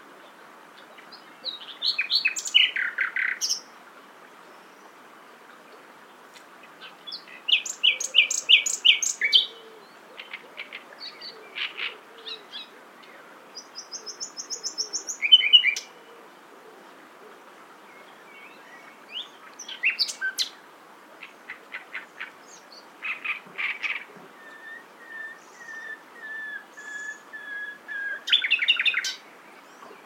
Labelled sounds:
Common Nightingale (Luscinia megarhynchos)
- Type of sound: song